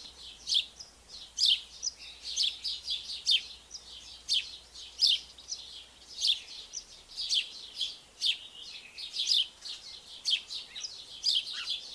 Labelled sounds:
House Sparrow (Passer domesticus)